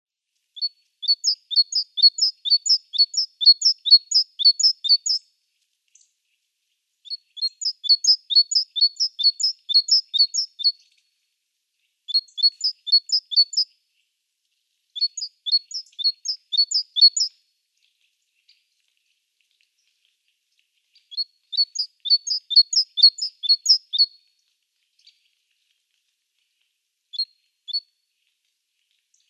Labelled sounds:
Great Tit (Parus major)
- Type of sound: song
- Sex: male
- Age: adult
- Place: Gmina Lwówek Śląski (near Lwówek Śląski), Powiat lwówecki, Dolnośląskie, Poland
- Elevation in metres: 220
- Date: 2024-02-08 9:00